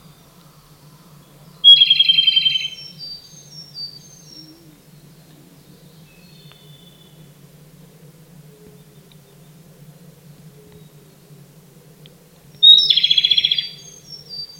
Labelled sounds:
Japanese Robin (Larvivora akahige)
- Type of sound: song
- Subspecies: akahige
- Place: Forest west of Lake Onneto, near Nemuro, Hokkaido, Japan
- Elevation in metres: 40
- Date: 2019-06-10 06:00